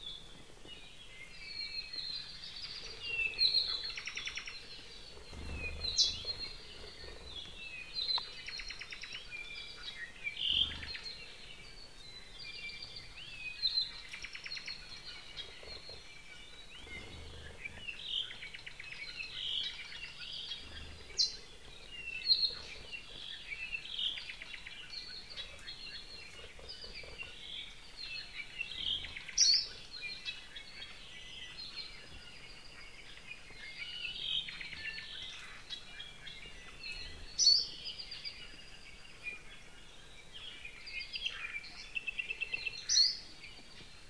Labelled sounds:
Hawaii Creeper (Loxops mana)
- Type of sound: call